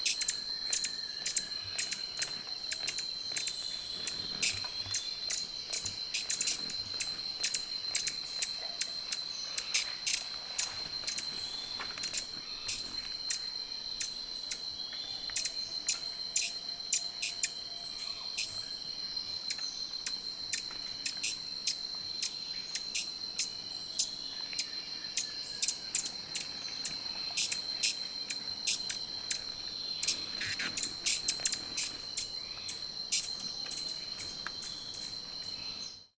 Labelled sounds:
Blue-fronted Lancebill (Doryfera johannae)
- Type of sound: call